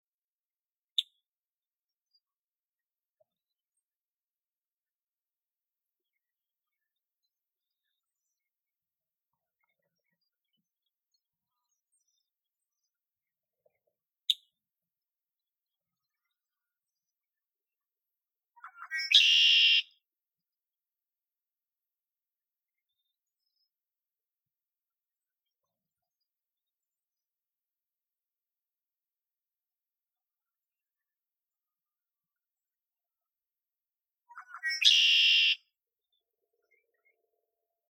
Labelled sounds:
Red-winged Blackbird (Agelaius phoeniceus)
- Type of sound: call, song
- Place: Lake Cormorant, DeSoto County, Mississippi, United States
- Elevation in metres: 60
- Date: 2016-05-30 10:30
- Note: Heard singing in cottonwood tree. called twice and sang twice before leaving to go and forage on the ground in the adjacent pasture